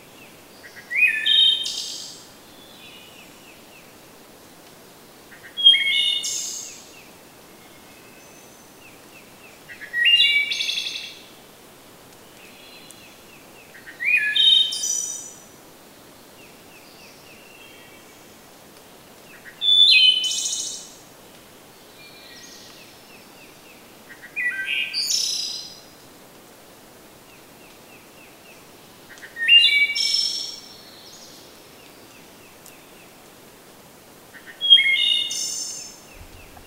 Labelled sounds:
Wood Thrush (Hylocichla mustelina)
- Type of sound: song